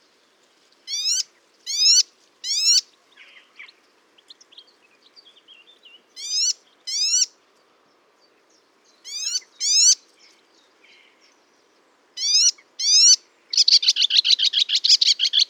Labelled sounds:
Icterine Warbler (Hippolais icterina)
- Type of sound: song